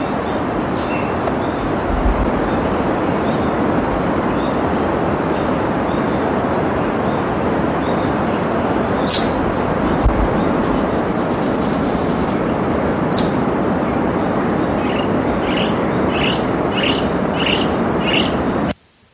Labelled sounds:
Slaty Gnateater (Conopophaga ardesiaca)
- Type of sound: call